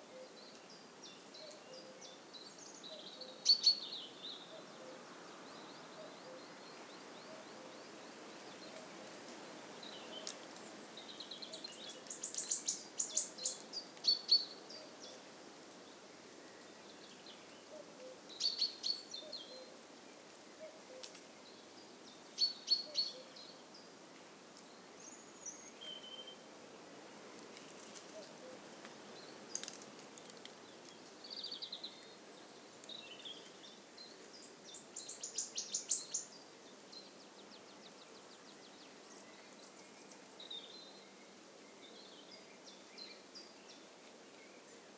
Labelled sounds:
Wood Warbler (Phylloscopus sibilatrix)
- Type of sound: song